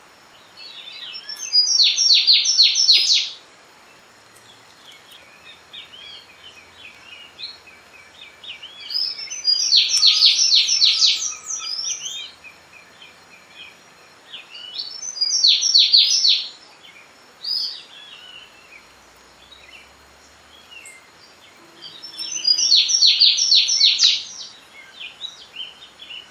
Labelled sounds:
Flavescent Warbler (Myiothlypis flaveola)
- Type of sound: song
- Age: adult
- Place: Aparecida de Goiânia, Goiás - Serra das areias, Brazil
- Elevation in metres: 1000
- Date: 2020-12-04 6:15